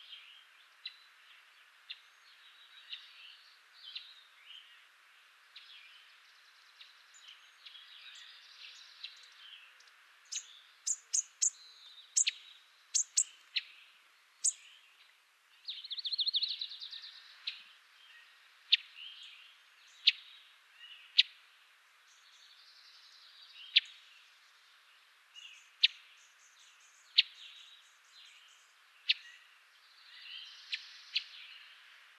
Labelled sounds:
Hepatic Tanager (Piranga hepatica)
- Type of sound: call